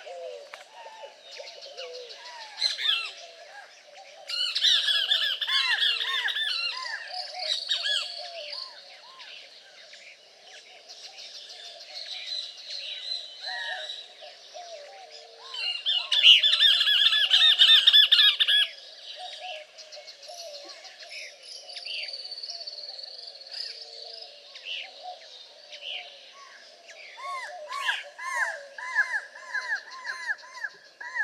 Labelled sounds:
Cassin's Kingbird (Tyrannus vociferans)
- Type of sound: call